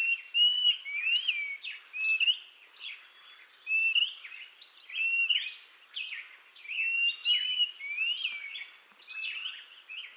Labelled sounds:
Greater Pewee (Contopus pertinax)
- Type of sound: dawn song